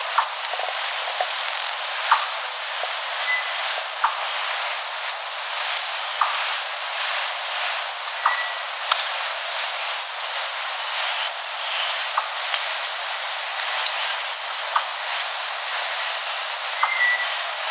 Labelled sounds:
Green Barbet (Stactolaema olivacea)
- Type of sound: call
- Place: Ukami Forest, Udzungwa Mts, Iringa Region, Tanzania
- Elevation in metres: 1320
- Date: 2003-03-12
- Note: Noise recording- will find better. Listen for the the low and semi-slow 'Tuk----Tuk' sound